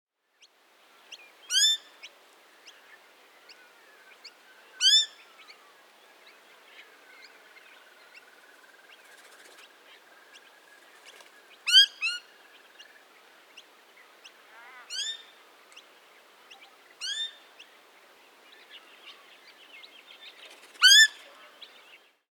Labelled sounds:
Yellow-throated Miner (Manorina flavigula)
- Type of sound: call
- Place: Paroo Darling National Park, New South Wales, Australia
- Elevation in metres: 120
- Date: 2021-10-03 08:00